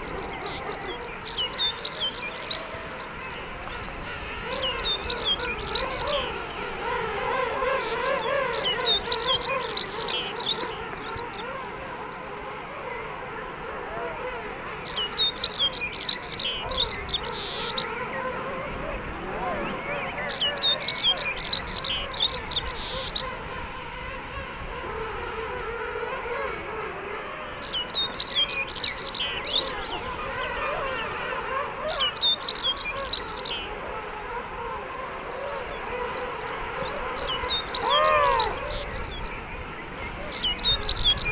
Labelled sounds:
South Georgia Pipit (Anthus antarcticus)
- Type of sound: song